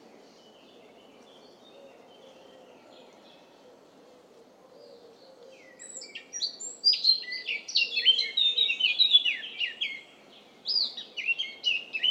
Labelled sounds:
Eurasian Blackcap (Sylvia atricapilla)
- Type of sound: song